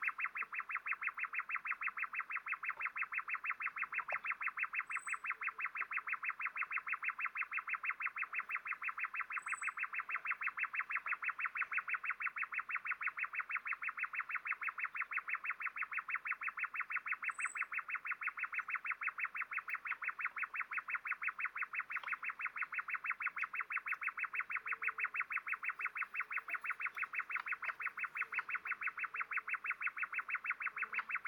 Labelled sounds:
Slender-tailed Nightjar (Caprimulgus clarus)
- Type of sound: song
- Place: Galdessa Camp, Tsavo East, Taita-Taveta County, Kenya
- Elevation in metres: 340
- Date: 2015-10-23 18:30